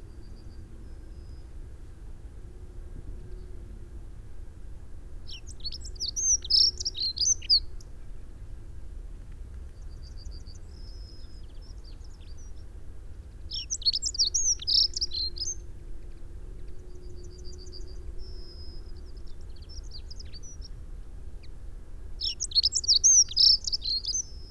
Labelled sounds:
Dunnock (Prunella modularis)
- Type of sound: call